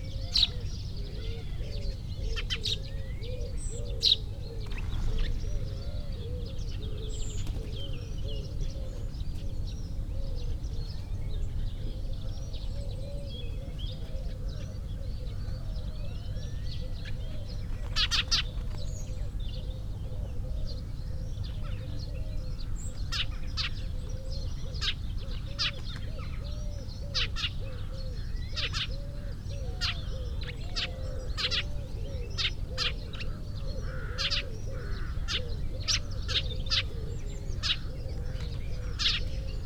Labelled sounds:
Eurasian Tree Sparrow (Passer montanus)
- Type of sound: call